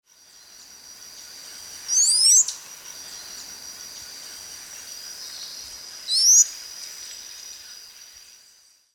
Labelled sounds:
Palm Tanager (Thraupis palmarum)
- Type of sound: call, calls
- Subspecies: violilavata
- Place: Pichincha: Mindo area, Ecuador
- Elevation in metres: 1500